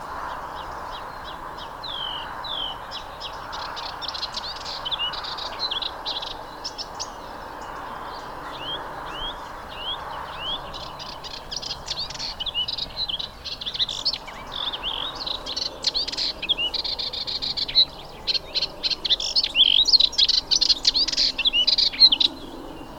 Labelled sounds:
Melodious Warbler (Hippolais polyglotta)
- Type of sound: song
- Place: Agos-Vidalos, Hautes-Pyrénées, Languedoc-Roussillon Midi-Pyrénées, France
- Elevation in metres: 480
- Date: 2016-06-09 08:30
- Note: Recorded with Tascam DR05 and amplified parabole Wildtronics, mono model - Normalized with Audacity - Habitat : deciduous shrub thicket. During a training in ornithology in Pyrenean mountains